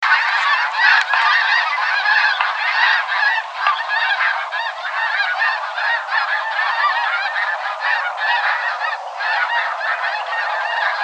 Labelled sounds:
Snow Goose (Anser caerulescens)
- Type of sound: call
- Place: NW Rentenaar Rd, Sauvie Island, Columbia County, Oregon, United States
- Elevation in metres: 10
- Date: 2019-01-01 15:23
- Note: Recording amplified. High pass filter. Waterfowl hunters shooting in the background